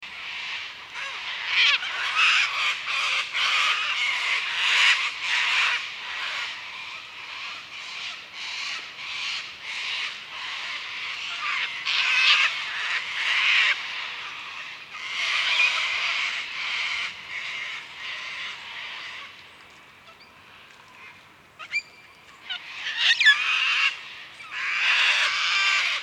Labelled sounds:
Sulphur-crested Cockatoo (Cacatua galerita)
- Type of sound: call, flight call
- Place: Penguin, Central Coast Council, Tasmania, Australia
- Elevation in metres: 140
- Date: 2020-06-18 10:30
- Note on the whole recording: Flock of 100+ birds